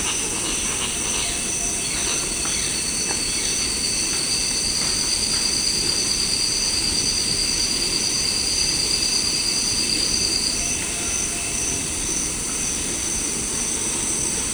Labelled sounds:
Masked Tityra (Tityra semifasciata)
- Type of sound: song